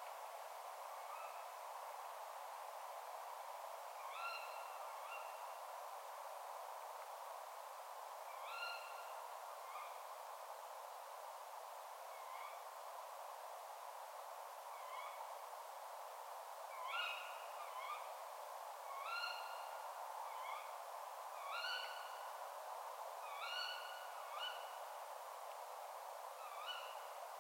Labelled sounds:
Tawny Owl (Strix aluco)
- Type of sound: call